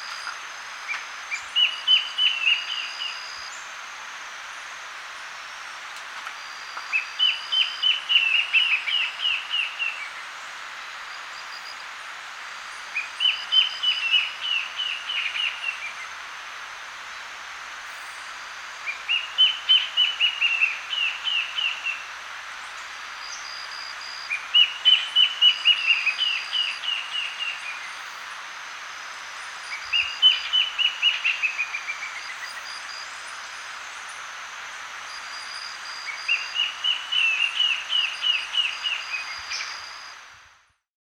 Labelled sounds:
Parker's Antbird (Cercomacroides parkeri)
- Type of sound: song